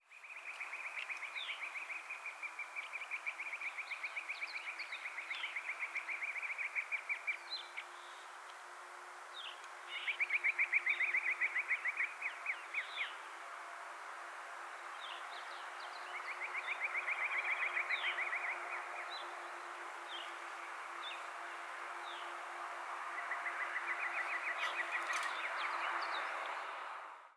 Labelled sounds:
Eastern Rock Nuthatch (Sitta tephronota)
- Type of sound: song
- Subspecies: obscura
- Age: adult
- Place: Geno protected area, Iran
- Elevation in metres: 950
- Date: 2019-04-29 08:00